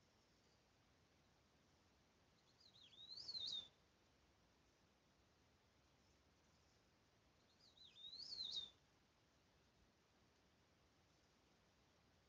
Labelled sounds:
Aberrant Bush Warbler (Horornis flavolivaceus)
- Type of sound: song